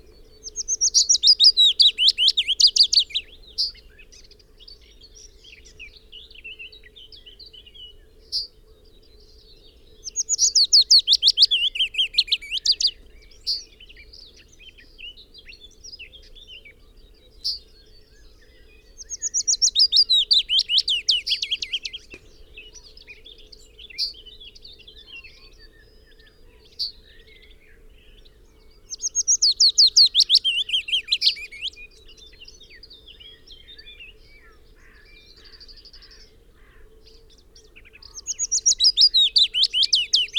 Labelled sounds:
Willow Warbler (Phylloscopus trochilus)
- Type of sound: song